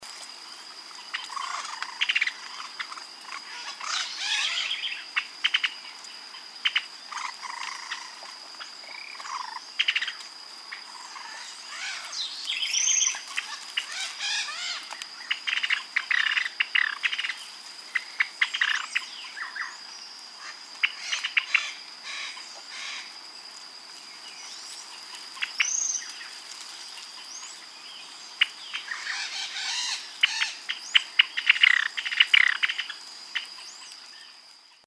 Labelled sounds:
Smoky-fronted Tody-Flycatcher (Poecilotriccus fumifrons)
- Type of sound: call, song
- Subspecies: fumifrons
- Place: Murici, Alagoas, Brazil
- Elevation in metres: 550
- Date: 2001-11-12 05:53
- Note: Just below IBAMA reserve. Strip of forest on one side of road, pasture on other. Natural vocalizations by (probably) two birds, completely hidden in thick undergrowth